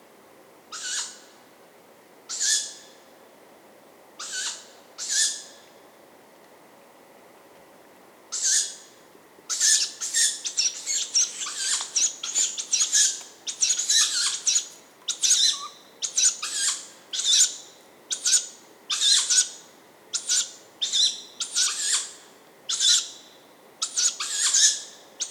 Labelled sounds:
Tawny Owl (Strix aluco)